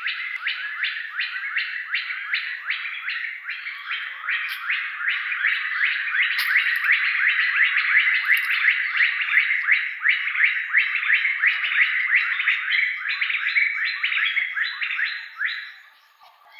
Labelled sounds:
Stone Partridge (Ptilopachus petrosus)
- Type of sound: song